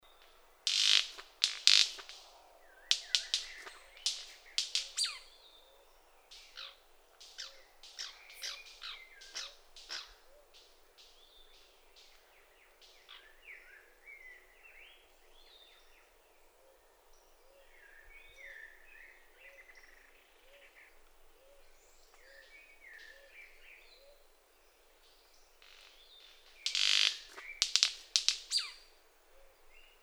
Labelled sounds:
White-bearded Manakin (Manacus manacus)
- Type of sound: canto/tamborilar
- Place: RPPN Gargaú, Santa Rita-PB, Paraíba, Brazil
- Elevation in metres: 30
- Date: 2015-02-19 06:45
- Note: remarks:Lek - 2 machos; perch-height:1.5m; distance to observer:6m; habitat:Mata Atlântica; recorder:Sony PCM-M10; microphone:Sennheiser ME-066; weather:Ensolarado